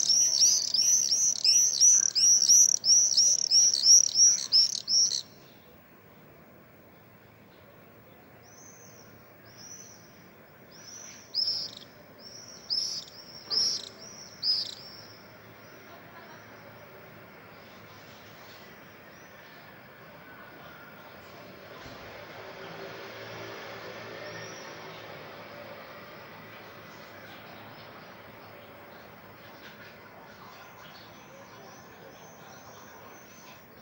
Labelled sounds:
Common Swift (Apus apus)